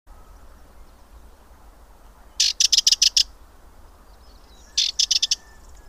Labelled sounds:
Sardinian Warbler (Curruca melanocephala)
- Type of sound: call
- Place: espartinas, sevilla, andalucía, Spain
- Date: 2017-01-07